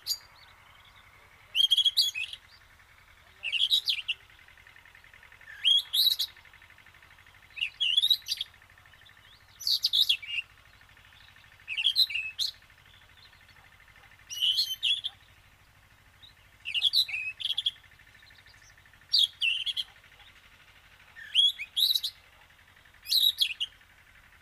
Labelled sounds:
Rufous-tailed Scrub Robin (Cercotrichas galactotes)
- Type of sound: song